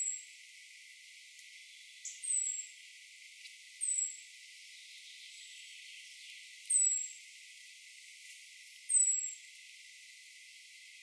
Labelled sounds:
European Robin (Erithacus rubecula)
- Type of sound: alarm call